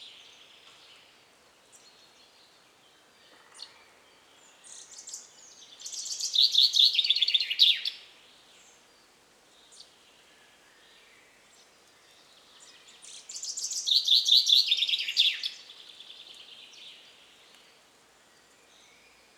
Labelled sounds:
Common Chaffinch (Fringilla coelebs)
- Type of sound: song